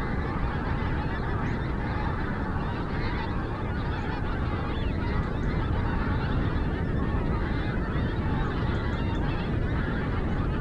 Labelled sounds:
Pink-footed Goose (Anser brachyrhynchus)